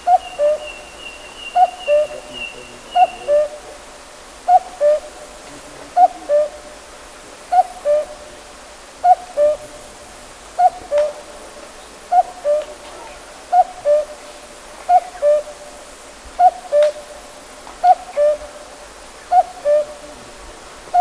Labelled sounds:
Common Cuckoo (Cuculus canorus)
- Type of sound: song